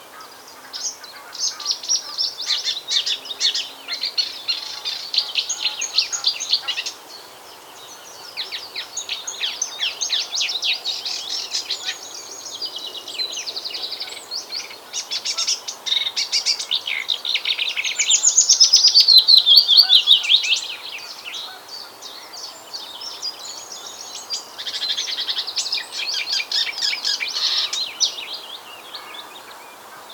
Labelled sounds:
Icterine Warbler (Hippolais icterina)
- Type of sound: song
- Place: Arrondissement Antwerpen (near Kalmthout), Antwerp, Flanders, Belgium
- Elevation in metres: 20
- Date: 2021-05-29 10:00